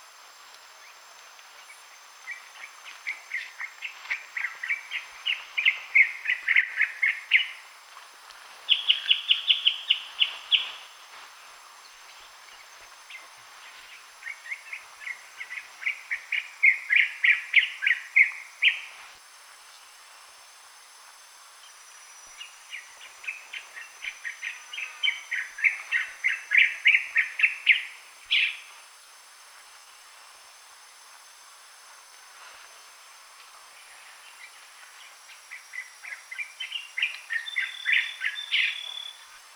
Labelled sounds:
Yellow-whiskered Greenbul (Eurillas latirostris)